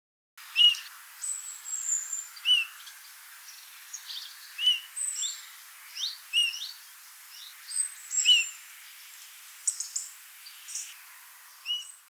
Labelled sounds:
Eurasian Bullfinch (Pyrrhula pyrrhula)
- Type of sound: call
- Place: W-Damm Neue Ammer, Ammersee S-Ende, Weilheim-Schongau (near Pähl), Oberbayern, Bayern, Germany
- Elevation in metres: 550
- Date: 2015-09-09 08:00
- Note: call very harsh, but no trumpet